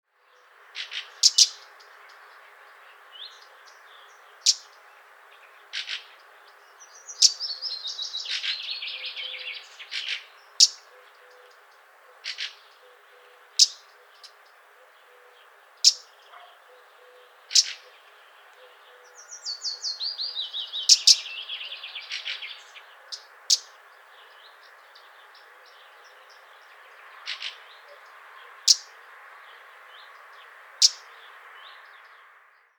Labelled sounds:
Common Redstart (Phoenicurus phoenicurus)
- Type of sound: call
- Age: juvenile
- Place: Mława, mławski, mazowieckie, Poland
- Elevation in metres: 130
- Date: 2015-06-06 19:00